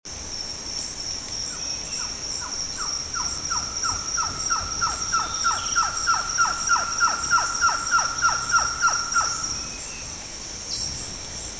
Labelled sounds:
Green-backed Trogon (Trogon viridis)
- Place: PNN Chiribiquete, cunaré- Amú, Colombia
- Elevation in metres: 350
- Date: 2001-01-02